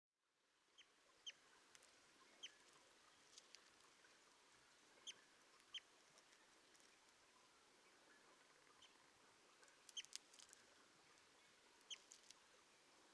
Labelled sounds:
Red Crossbill (Loxia curvirostra)
- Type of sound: flight call
- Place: Tivedens National Park, Västergötland, Sweden
- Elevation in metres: 170
- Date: 2016-03-13 07:34